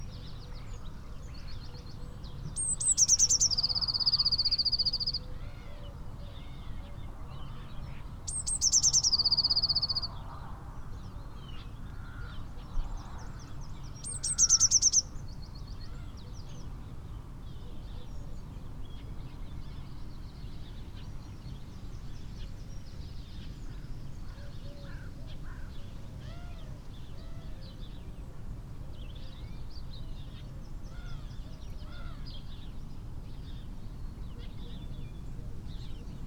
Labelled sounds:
Eurasian Blue Tit (Cyanistes caeruleus)
- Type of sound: call, song
- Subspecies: obscurus
- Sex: male
- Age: adult
- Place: Ryedale District, (near Helperthorpe), North Yorkshire, England, United Kingdom
- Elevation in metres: 80
- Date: 2021-01-30 07:48
- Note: Blue tit song ... call ... upward pointing xlr SASS to Zoom H5 ... not edited ... background noise ... windy with snow showers